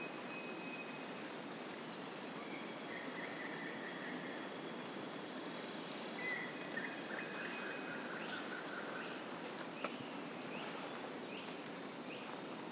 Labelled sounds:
Smoky Robin (Peneothello cryptoleuca)
- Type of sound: call